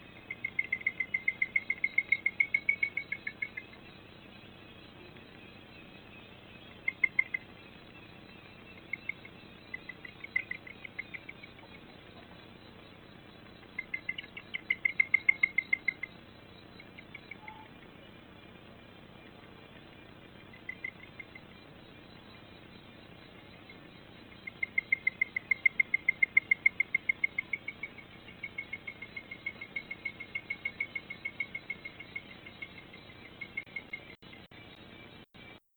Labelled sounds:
Crested Honey Buzzard (Pernis ptilorhynchus)
- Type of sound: call